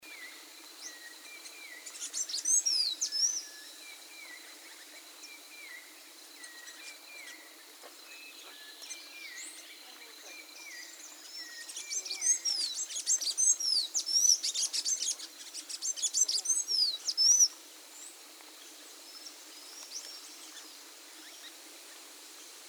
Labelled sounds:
Golden-chevroned Tanager (Thraupis ornata)
- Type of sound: song
- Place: Caetes, Espirito Santo, Brazil
- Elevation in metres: 1150
- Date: 2006-10-26 17:40
- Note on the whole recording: Natural songs from three birds in crown of Eucalyptus between cultivated fields